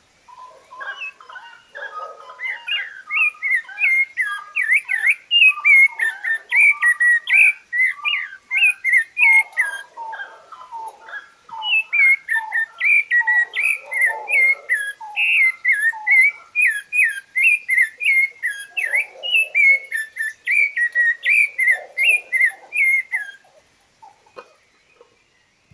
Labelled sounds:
Rufous-bellied Thrush (Turdus rufiventris)
- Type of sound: song